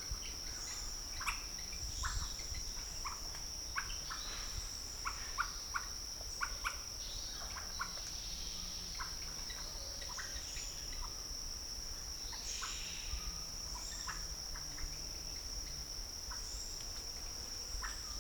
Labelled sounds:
Sao Tome Thrush (Turdus olivaceofuscus)
- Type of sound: call